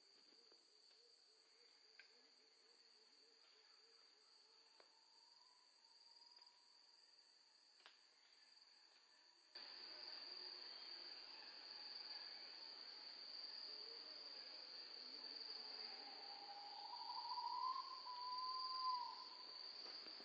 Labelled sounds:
Papuan Pitta (Erythropitta macklotii)
- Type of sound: call